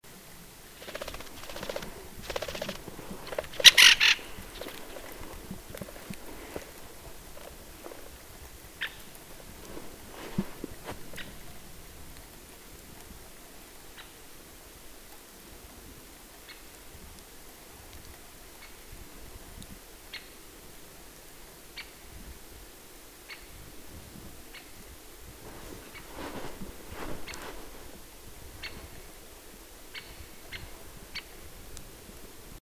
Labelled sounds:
Great Spotted Woodpecker (Dendrocopos major)
- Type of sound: call
- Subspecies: major
- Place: North of Białowieża, Poland
- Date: 2009-12-20 13:00
- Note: call female aggression against other bird same species - guarding the pines with cones